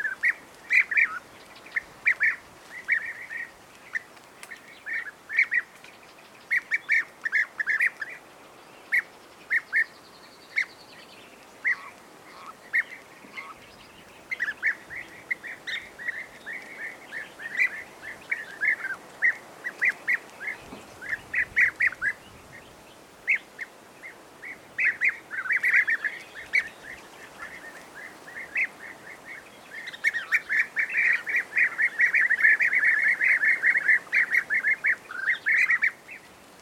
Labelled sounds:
European Bee-eater (Merops apiaster)